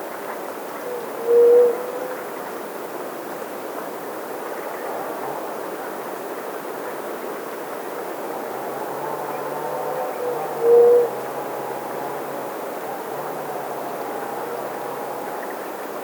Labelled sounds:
White-tipped Dove (Leptotila verreauxi)
- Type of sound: song